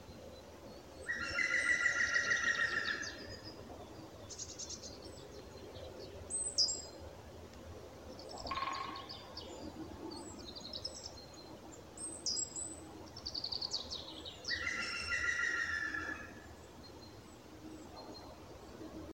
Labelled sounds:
European Green Woodpecker (Picus viridis)
- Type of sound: song
- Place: Darda, Općina Darda, Osijek-Baranja County, Croatia
- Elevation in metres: 90
- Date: 2022-02-18 08:30